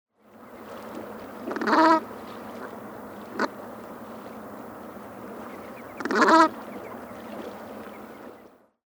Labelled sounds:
Brant Goose (Branta bernicla)
- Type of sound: call
- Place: Fiesta Island, San Diego, California, United States
- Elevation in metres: 0
- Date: 2012-10-25 07:15
- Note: in the bay